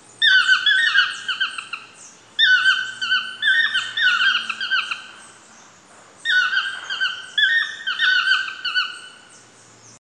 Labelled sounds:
Yellow-throated Toucan (Ramphastos ambiguus)
- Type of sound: song